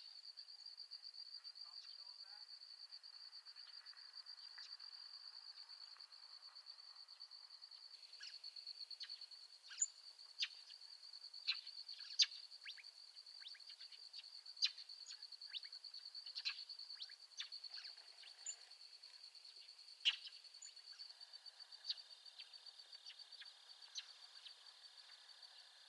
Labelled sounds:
Northern Mockingbird (Mimus polyglottos)
- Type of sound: vesper calling